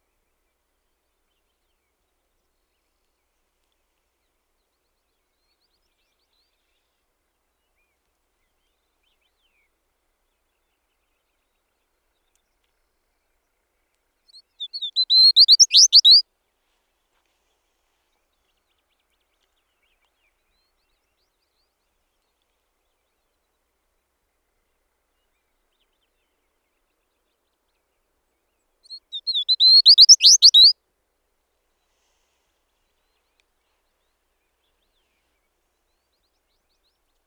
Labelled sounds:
Smith's Longspur (Calcarius pictus)